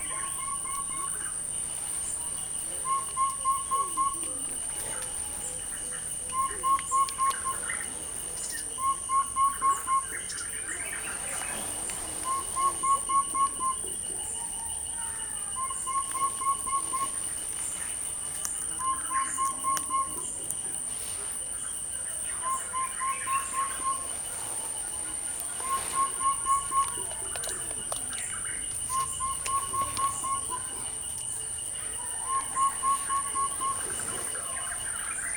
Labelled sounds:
White-spotted Flufftail (Sarothrura pulchra)
- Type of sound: song